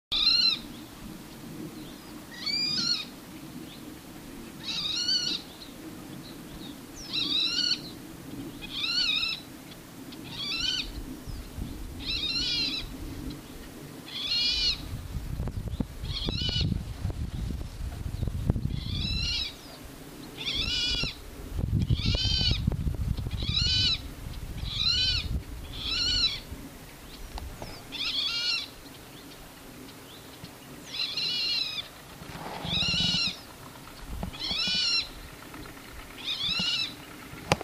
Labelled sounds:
Water Rail (Rallus aquaticus)
- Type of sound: call
- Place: Krasnystaw, Krasnystaw County, Lublin Voivodeship, Poland
- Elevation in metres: 180
- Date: 2013-09-14 12:00